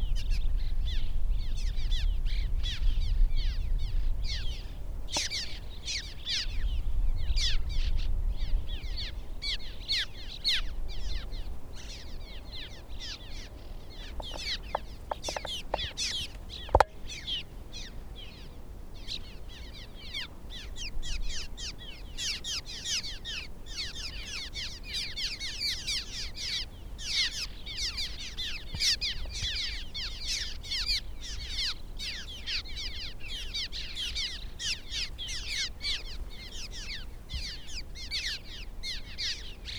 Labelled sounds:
American Cliff Swallow (Petrochelidon pyrrhonota)